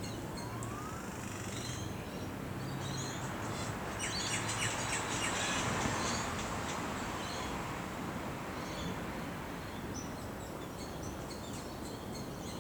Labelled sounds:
Common Myna (Acridotheres tristis)